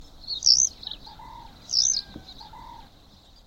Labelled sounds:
Western Yellow Wagtail (Motacilla flava)
- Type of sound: call
- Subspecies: beema
- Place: Jahara pool reserve, Kuwait
- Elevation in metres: 0
- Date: 2008-04-06 07:00